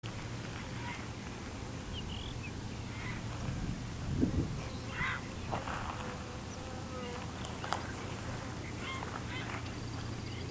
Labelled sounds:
Grey Heron (Ardea cinerea)
- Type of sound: flight call
- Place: Karaulbazar District, Bukhara Province, Uzbekistan
- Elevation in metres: 220
- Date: 2014-05-08 08:00